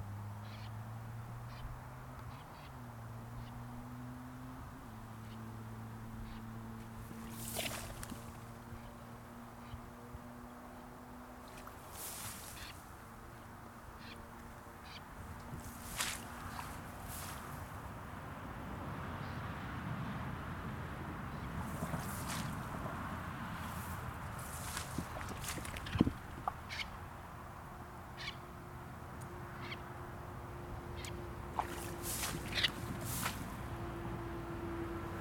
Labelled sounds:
Common Snipe (Gallinago gallinago)